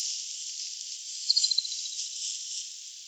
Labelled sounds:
American Woodcock (Scolopax minor)
- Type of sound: flight call
- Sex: male
- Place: Knoxville, Knox County, Tennessee, United States
- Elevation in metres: 320
- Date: 2016-01-29 18:00
- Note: Noise reduced and High-pass Filter applied to reduce background road noise. When playback was used, one bird flew directly in to evaluate the source